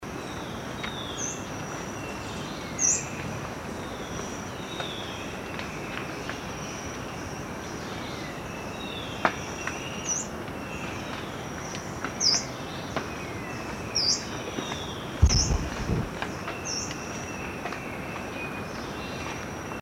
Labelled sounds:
White-whiskered Hermit (Phaethornis yaruqui)
- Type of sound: flight call
- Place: Pichincha: Río Guaycuyacu, Ecuador
- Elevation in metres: 515
- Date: 2004-02-23 07:20